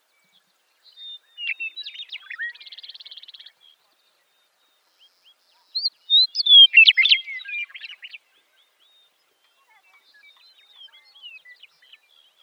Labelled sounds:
Western Meadowlark (Sturnella neglecta)